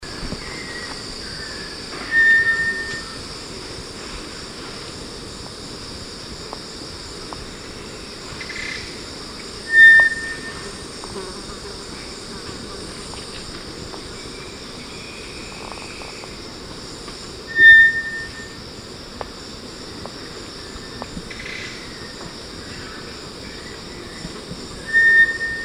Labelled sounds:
Cinereous Tinamou (Crypturellus cinereus)
- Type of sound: song
- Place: Sucumbíos: 'La Selva Jungle Lodge', n bank Río Napo, Ecuador
- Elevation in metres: 240
- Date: 1992-01-22
- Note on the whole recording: Ref.: (XLIVA 390-400) (Crycin03)